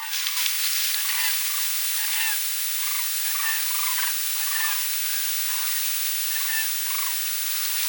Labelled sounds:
Common Crane (Grus grus)
- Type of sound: flight call
- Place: Bart, Doubs, Franche-Comté, France
- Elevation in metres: 460
- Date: 2016-03-05 14:20
- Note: 100 grues cendrée en migration